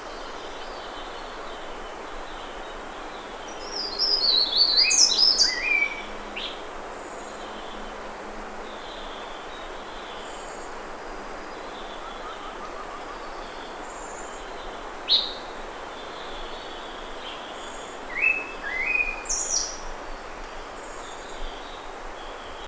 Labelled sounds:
Horsfield's Babbler (Malacocincla sepiaria)
- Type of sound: song